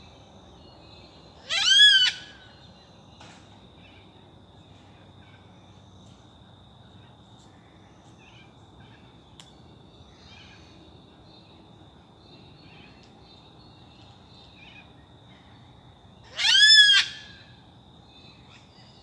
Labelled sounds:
Yellow-tailed Black Cockatoo (Zanda funerea)
- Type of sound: call
- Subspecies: funerea
- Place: Berry, City of Shoalhaven, New South Wales, Australia
- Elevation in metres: 10
- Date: 2021-03-08 08:18
- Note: call made by one bird of trio; bird had landed in tree with edible nuts and used these vocalisations to call in the two other birds to the food source